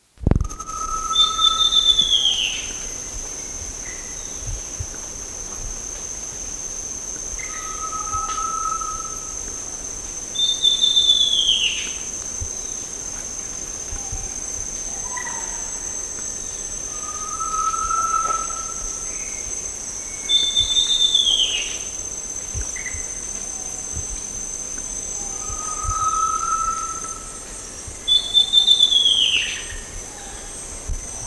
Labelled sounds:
Grey Tinamou (Tinamus tao)
- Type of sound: song
- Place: Noel Kempff Mercado National Park, Huanchaca Dos, Bolivia
- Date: 2002-11-16 06:45
- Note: Distance to mike: 60++ m. series of songs, probably by female. Habitat: Evergreen lowland forest, Gallery forest. Ref: NKM08B235